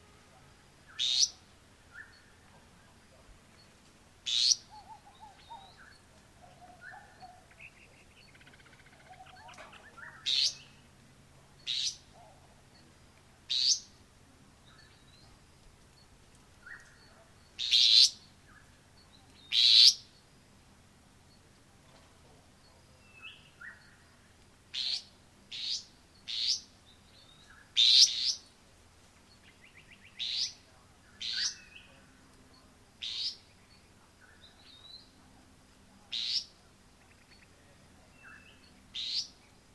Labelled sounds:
Paperbark Flycatcher (Myiagra nana)
- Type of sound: call